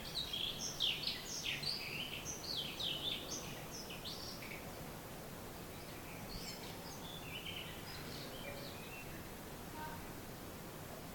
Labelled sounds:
Blue Rock Thrush (Monticola solitarius)
- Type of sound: song